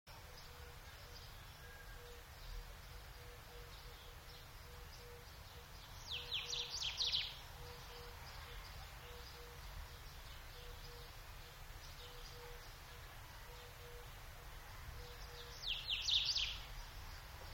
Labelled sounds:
House Bunting (Emberiza sahari)
- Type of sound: song
- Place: oualidia, el jadida, marruecos, Morocco
- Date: 2017-06-21